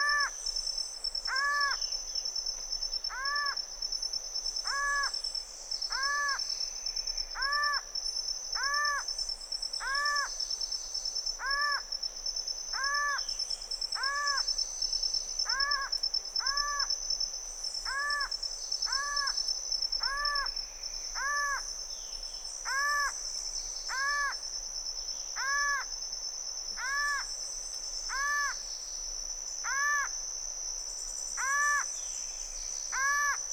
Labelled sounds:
Variable Antshrike (Thamnophilus caerulescens)
- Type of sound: call